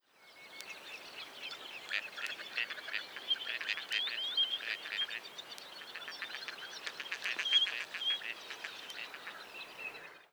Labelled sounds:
Gadwall (Mareca strepera)
- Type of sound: duet, flight call, song
- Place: Estonia (Pikla), Estonia
- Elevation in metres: 0
- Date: 2022-05-25 11:00